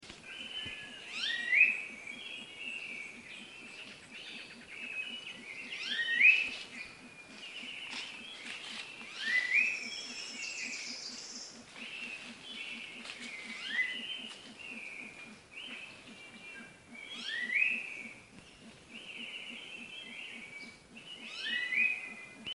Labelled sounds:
White-throated Thrush (Turdus assimilis)
- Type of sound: call
- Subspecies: coibensis
- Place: Los Monos Trail, Coiba Island, Coiba National Park, Veraguas, Panama
- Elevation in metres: 0
- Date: 2016-02-21 15:00